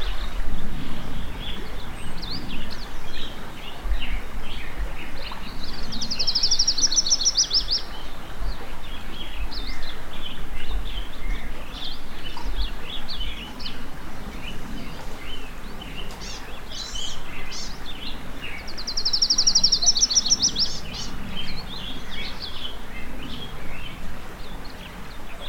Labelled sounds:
Lucy's Warbler (Leiothlypis luciae)
- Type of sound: song